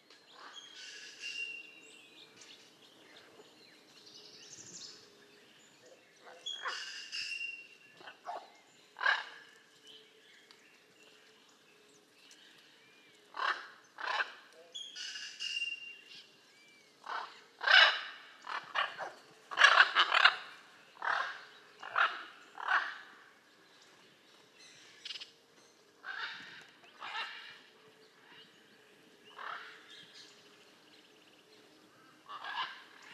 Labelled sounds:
Military Macaw (Ara militaris)
- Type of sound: call